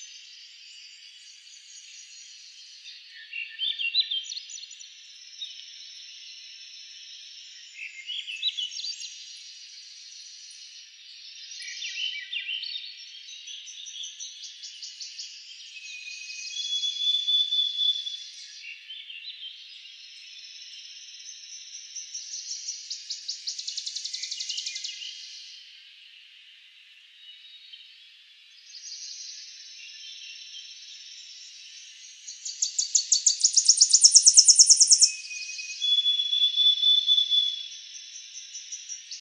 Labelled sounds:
White-throated Sparrow (Zonotrichia albicollis)
- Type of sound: song